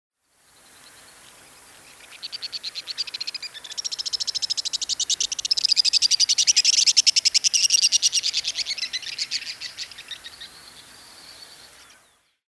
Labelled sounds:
White-throated Swift (Aeronautes saxatalis)
- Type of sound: flight call
- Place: Kwaamii Point, near Mt. Laguna, San Diego County, California, United States
- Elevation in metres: 1700
- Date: 2020-04-29 09:03